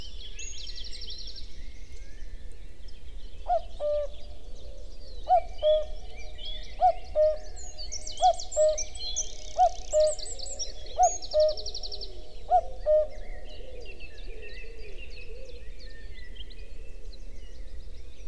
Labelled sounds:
Common Cuckoo (Cuculus canorus)
- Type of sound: song
- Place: Bishops Wood, near Chipnall, Shropshire/Staffordshire, England, United Kingdom
- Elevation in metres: 140
- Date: 2021-04-30 08:00